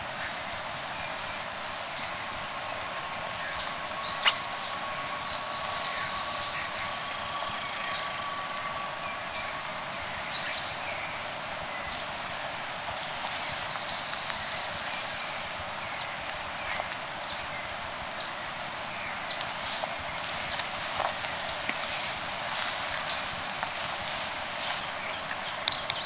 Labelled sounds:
Ochre-collared Piculet (Picumnus temminckii)
- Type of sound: song